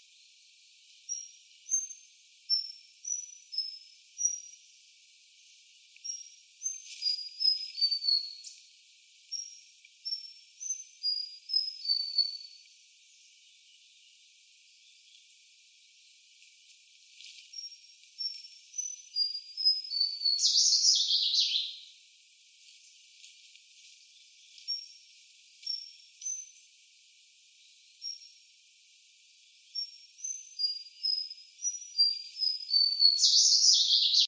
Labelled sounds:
Slaty-bellied Tesia (Tesia olivea)
- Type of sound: song